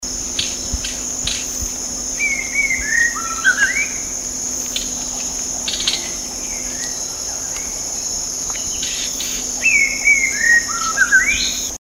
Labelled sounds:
White-crowned Shama (Copsychus stricklandii)
- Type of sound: call, song
- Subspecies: stricklandii
- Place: Borneo Rainforest Lodge, Danum Valley, Sabah, Borneo, Malaysia
- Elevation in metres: 300
- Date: 2009-08-09
- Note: Two birds singing near the lodge on the main jeep track